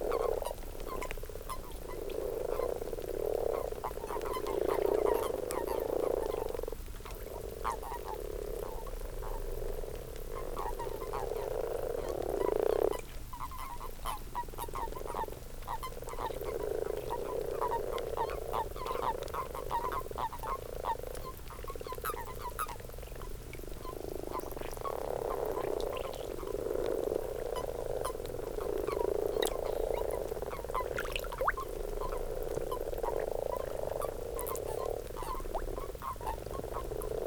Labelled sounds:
Common Frog (Rana temporaria)
- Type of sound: advertisement call